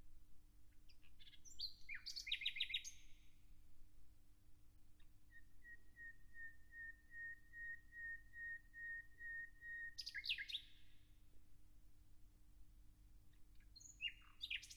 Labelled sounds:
Common Nightingale (Luscinia megarhynchos)
- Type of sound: song